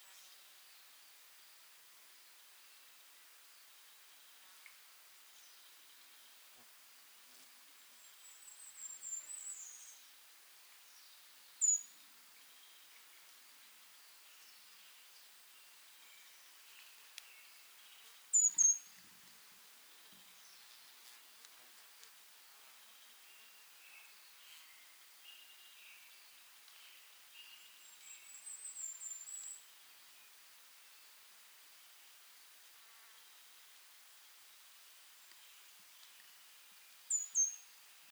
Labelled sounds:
Brown Creeper (Certhia americana)
- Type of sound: call